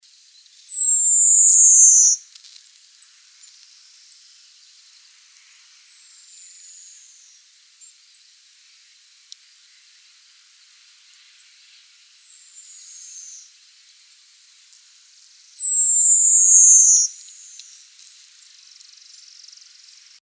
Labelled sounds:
Hume's Leaf Warbler (Phylloscopus humei)
- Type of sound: song
- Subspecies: mandellii
- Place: Mengbi Pass, Maerkang-Balangshan highway, Sichuan, China
- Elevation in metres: 3600
- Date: 2006-05-11 08:00
- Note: ID by Stuart Fisher